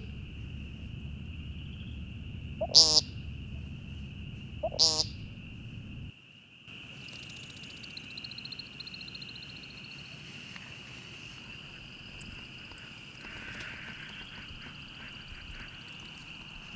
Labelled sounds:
American Woodcock (Scolopax minor)